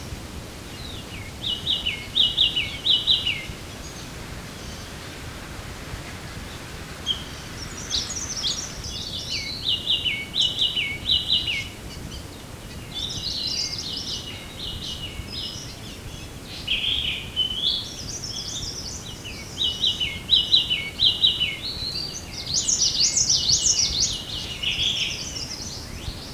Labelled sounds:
Yellow-cheeked Tit (Machlolophus spilonotus)
- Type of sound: song
- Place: Chiang Mai, Amphoe Mueang Chiang Mai, Chang Wat Chiang Mai, Thailand
- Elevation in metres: 1600
- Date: 1983-01-29 11:30
- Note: 3 birds in open broadleaf and pine forest near summit of Doi Pui at 1600m